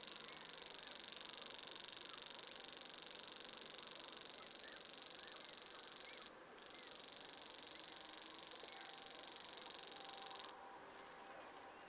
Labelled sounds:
Common Grasshopper Warbler (Locustella naevia)